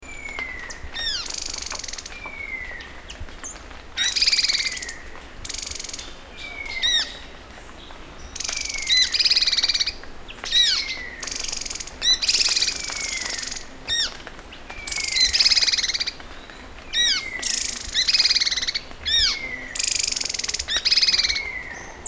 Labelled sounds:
White-flanked Antwren (Myrmotherula axillaris)
- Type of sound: call, song
- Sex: female, male
- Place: Comodoro, Mato Grosso, Brazil
- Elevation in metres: 650
- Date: 2014-03-21 08:00